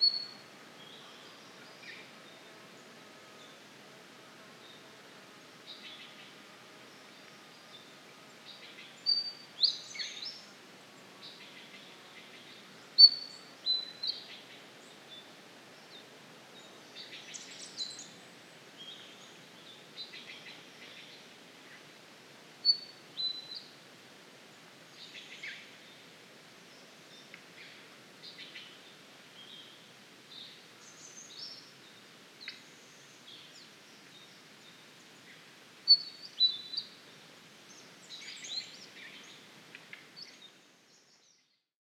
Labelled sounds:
Rufous-gorgeted Flycatcher (Ficedula strophiata)
- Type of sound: song